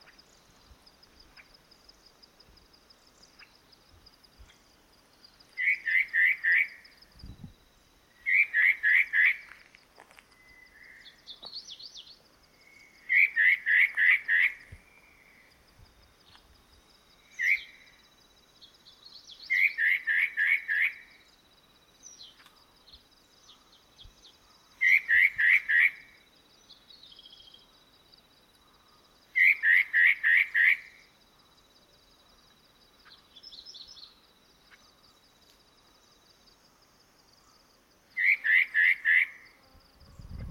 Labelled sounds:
Spot-breasted Parrotbill (Paradoxornis guttaticollis)
- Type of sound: song